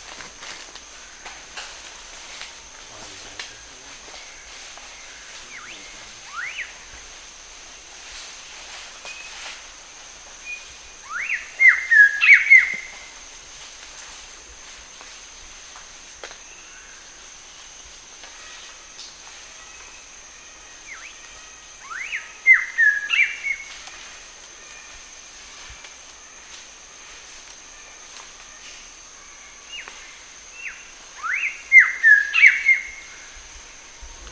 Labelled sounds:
Black-chinned Whistler (Pachycephala mentalis)
- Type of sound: song